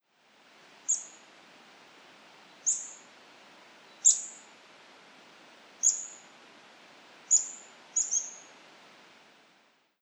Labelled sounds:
Meadow Pipit (Anthus pratensis)
- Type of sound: flight call
- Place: Stor-Bränntjärnmyran, Vindeln Municipality, Västerbottens län, Sweden
- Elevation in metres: 220
- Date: 2021-09-27 12:00